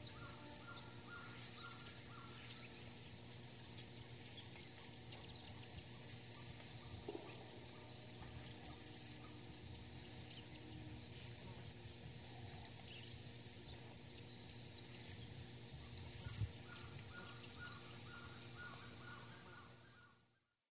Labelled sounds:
White-bellied Dacnis (Dacnis albiventris)